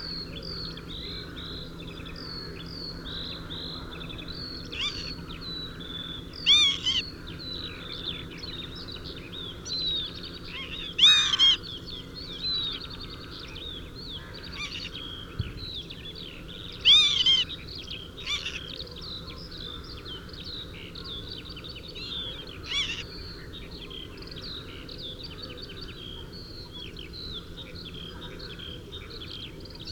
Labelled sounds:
Northern Lapwing (Vanellus vanellus)